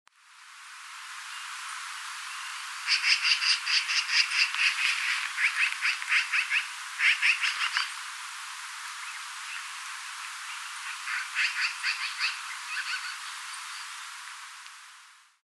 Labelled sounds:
Black-billed Magpie (Pica hudsonia)
- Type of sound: call
- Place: Peace River Canyon, British Columbia, Canada
- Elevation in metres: 440
- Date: 2012-07-21 09:30